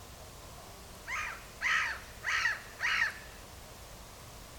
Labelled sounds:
Black-headed Gull (Chroicocephalus ridibundus)
- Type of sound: nocturnal flight call
- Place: Arrondissement de Poitiers (near Liniers), Vienne, Nouvelle-Aquitaine, France
- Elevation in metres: 130
- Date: 2022-03-15 23:00